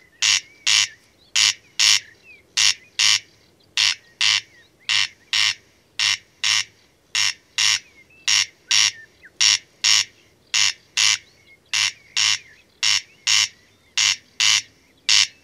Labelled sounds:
Corn Crake (Crex crex)
- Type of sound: song